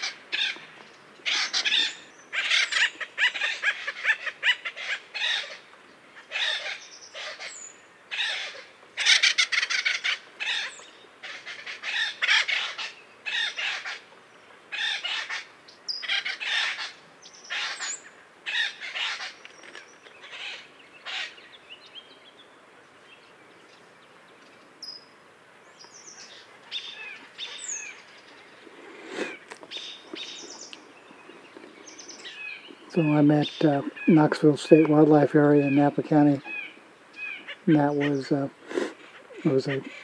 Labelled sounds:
Acorn Woodpecker (Melanerpes formicivorus)